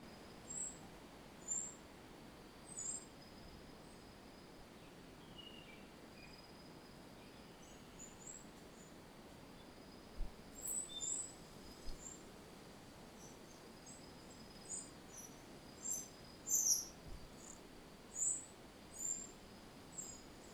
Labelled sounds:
Palm Lorikeet (Vini palmarum)
- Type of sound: call
- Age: adult
- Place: Espiritu Santo (near Nokowula), Sanma Province, Vanuatu
- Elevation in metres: 1300
- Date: 2021-08-31 8:37